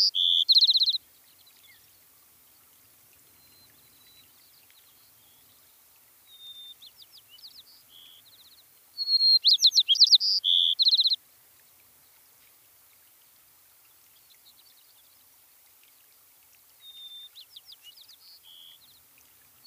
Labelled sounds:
White-crowned Sparrow (Zonotrichia leucophrys)
- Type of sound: song